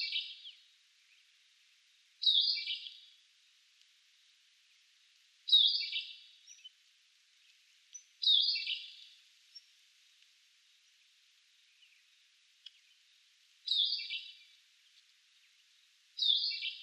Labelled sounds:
Sulphur-bellied Flycatcher (Myiodynastes luteiventris)
- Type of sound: dawn song